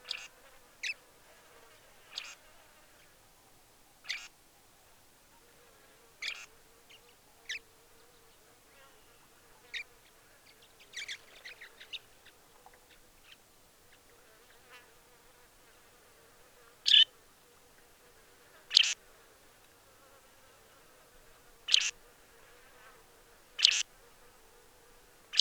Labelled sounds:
Great Grey Shrike (Lanius excubitor)
- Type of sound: song